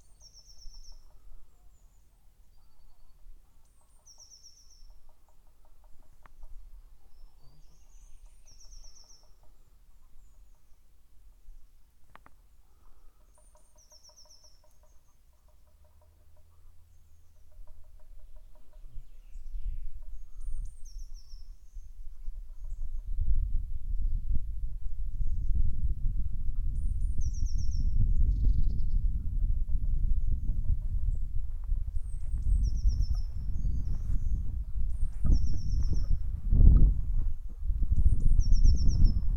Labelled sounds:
Eurasian Blue Tit (Cyanistes caeruleus)
- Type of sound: song